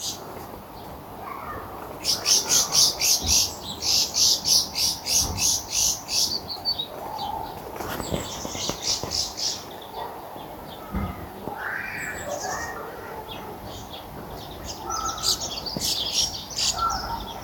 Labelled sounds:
European Greenfinch (Chloris chloris)
- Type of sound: call
- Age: adult
- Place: Arrondissement Antwerpen (near Antwerpen), Antwerpen, Vlaams Gewest, Belgium
- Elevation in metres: 10
- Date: 2021-05-30